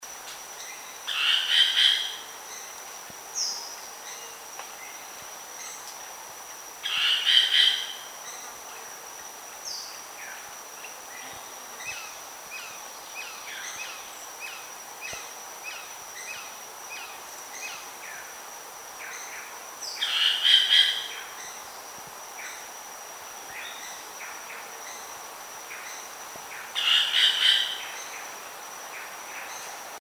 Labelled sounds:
Pernambuco Foliage-gleaner (Automolus lammi)
- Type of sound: song
- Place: Estação Ecológica de Murici, Alagoas, Brazil
- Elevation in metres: 550
- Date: 2008-03-08 09:25
- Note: That species was recently splited from A. leucophthalmus, see: Zimmer K. J. THE WHITE-EYED FOLIAGE-GLEANER (FURNARIIDAE: AUTOMOLUS) IS TWO SPECIES. The Wilson Journal of Ornithology 120(1):10–25, 2008